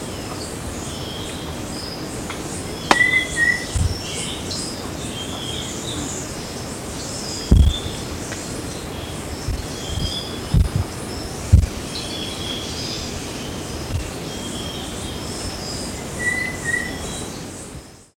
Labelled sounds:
Yellow-breasted Antpitta (Grallaria flavotincta)
- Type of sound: song